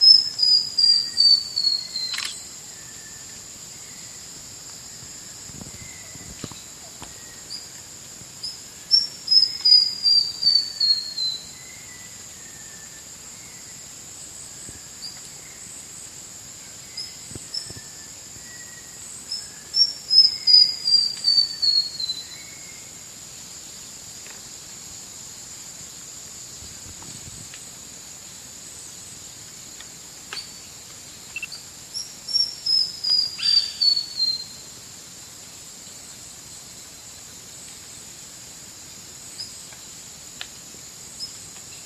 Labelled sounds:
Cinnamon Neopipo (Neopipo cinnamomea)
- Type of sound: song